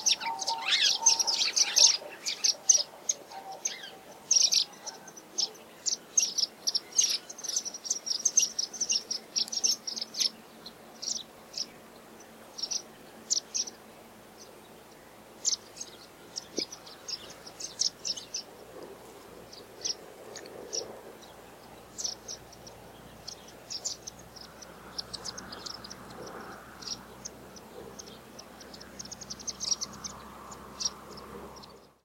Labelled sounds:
Indian Silverbill (Euodice malabarica)
- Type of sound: call